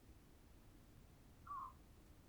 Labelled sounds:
Eurasian Bittern (Botaurus stellaris)
- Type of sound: nocturnal flight call
- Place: Leno, Provincia di Brescia, Lombardia, Italy
- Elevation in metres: 70
- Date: 2021-03-25 02:30